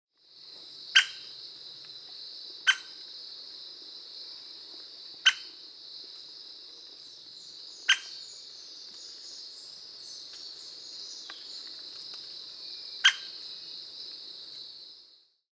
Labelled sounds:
White-backed Woodpecker (Dendrocopos leucotos)
- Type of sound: call
- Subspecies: owstoni
- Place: Amami National forest, north part of Amami, Japan
- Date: 2015-05-29 17:30